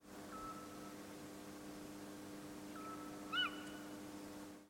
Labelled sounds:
Little Owl (Athene noctua)
- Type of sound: call
- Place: Barjac, Gard, Occitanie, France
- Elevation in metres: 170
- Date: 2020-05-24 03:00